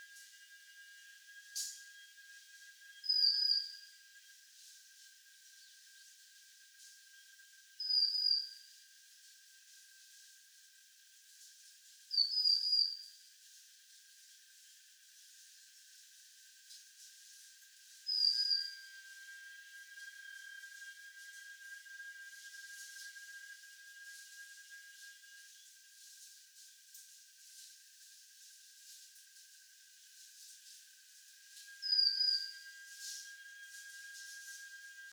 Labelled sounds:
Scrub Euphonia (Euphonia affinis)
- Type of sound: call